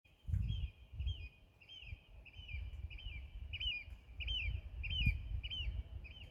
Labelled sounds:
Eurasian Oystercatcher (Haematopus ostralegus)
- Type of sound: flight call
- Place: Carluke, South Lanarkshire, Scotland, United Kingdom
- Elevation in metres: 200
- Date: 2022-03-08 00:05
- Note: The bird comes and goes, can be away for upwards of 30 mins, and will fly back for a few and leave again